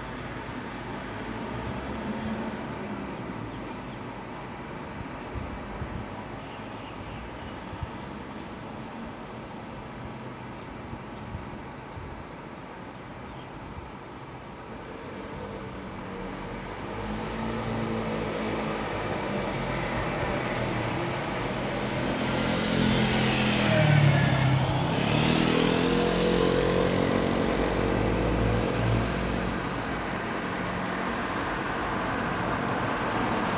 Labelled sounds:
Common Myna (Acridotheres tristis)